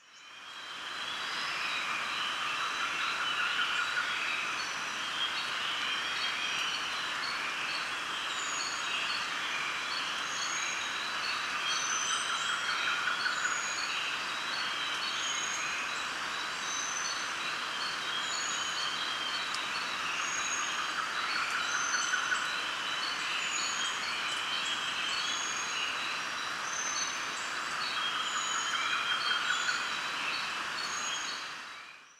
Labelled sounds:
Orange-breasted Trogon (Harpactes oreskios)
- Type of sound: song
- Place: Gunung Halimun NP, West Java, Indonesia
- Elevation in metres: 1300
- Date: 2015-02-21 08:00